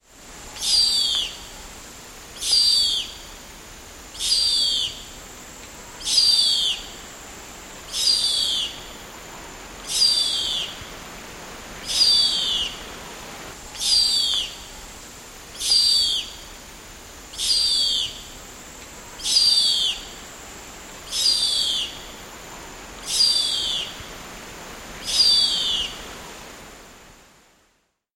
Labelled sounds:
Harpy Eagle (Harpia harpyja)
- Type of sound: call
- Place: Rio Grande forest reserve, Bolívar, Venezuela
- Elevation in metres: 160
- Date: 2015-02-01 00:00